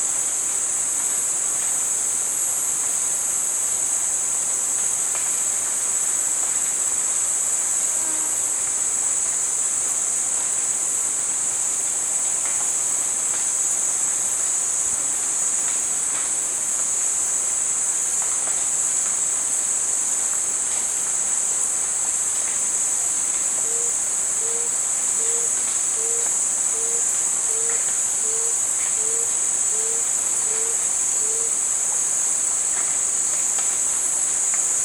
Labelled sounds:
Five-colored Barbet (Capito quinticolor)
- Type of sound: song